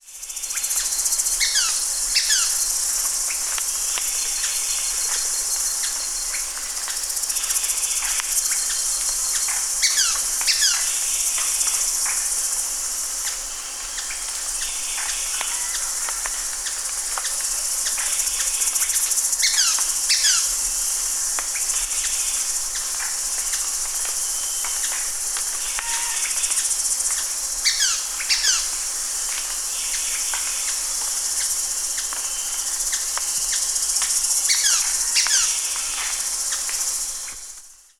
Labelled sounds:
Slaty-capped Flycatcher (Leptopogon superciliaris)
- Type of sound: song
- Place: Wild Sumaco Lodge, Cantón Archidona, Napo, Ecuador
- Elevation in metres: 1500
- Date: 2024-03-06 06:19